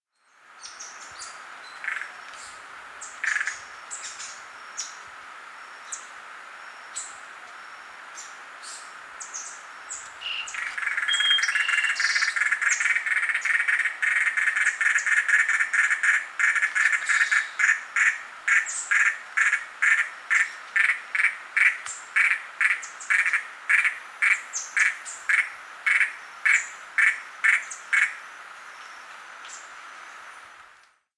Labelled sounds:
Gilded Barbet (Capito auratus)
- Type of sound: call
- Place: Abra Patricia road, San Martín, Peru
- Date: 2007-12-29 14:30
- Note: ID certainty 100%. (Archiv. tape 523 side A track 143 seq. A)